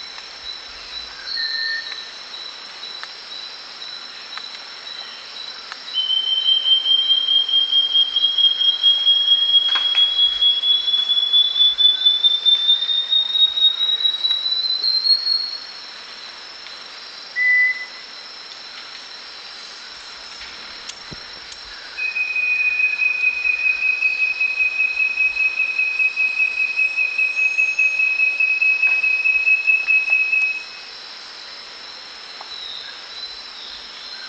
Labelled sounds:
Southern Nightingale-Wren (Microcerculus marginatus)
- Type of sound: song